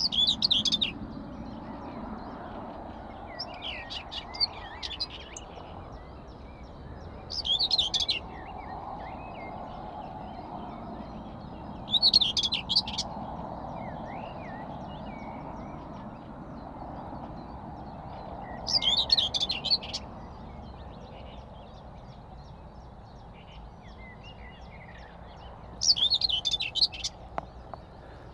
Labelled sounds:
Common Whitethroat (Curruca communis)
- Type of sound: song